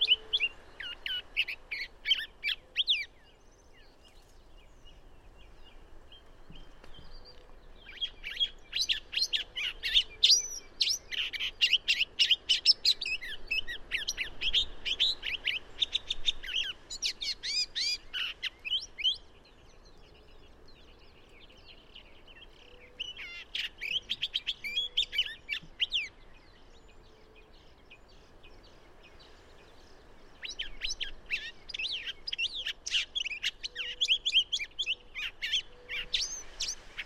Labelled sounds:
Curve-billed Thrasher (Toxostoma curvirostre)
- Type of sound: song